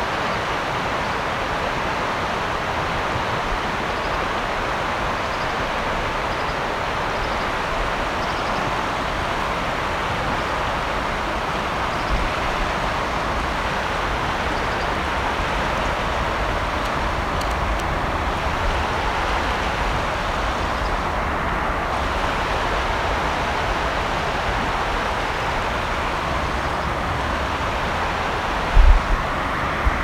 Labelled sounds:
American Dipper (Cinclus mexicanus)